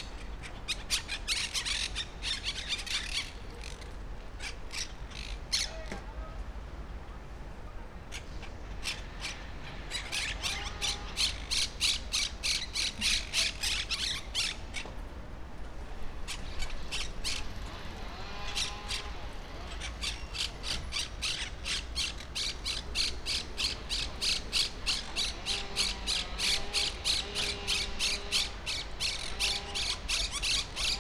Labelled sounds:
Monk Parakeet (Myiopsitta monachus)